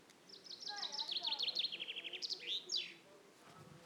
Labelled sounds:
Common Chaffinch (Fringilla coelebs)
- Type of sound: song
- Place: Nakskov, Lolland Municipality, Region Zealand, Denmark
- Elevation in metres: 5
- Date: 2015-06-25 18:22
- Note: Recorded using the ChirpOMatic (Kvitteromat) iPhone app